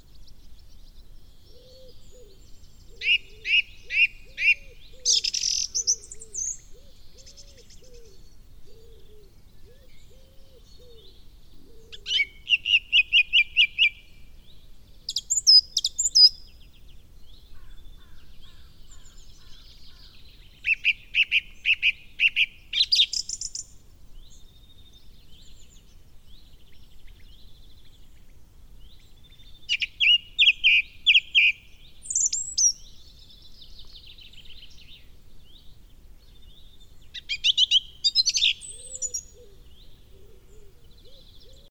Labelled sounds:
Song Thrush (Turdus philomelos)
- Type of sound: song